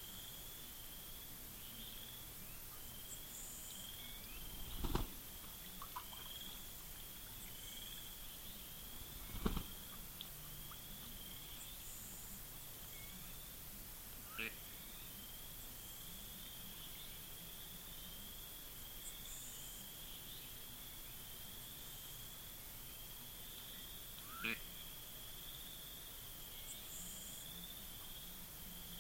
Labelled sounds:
Gadwall (Mareca strepera)
- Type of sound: call